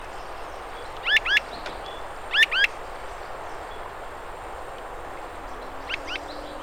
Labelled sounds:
Pied Plover (Hoploxypterus cayanus)
- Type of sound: call
- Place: Rio Cristalino area, Mato Grosso, Brazil
- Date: 2005-07-22 16:00
- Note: ID certainty 100%. (Archiv. tape 373 side A track 26 seq. A)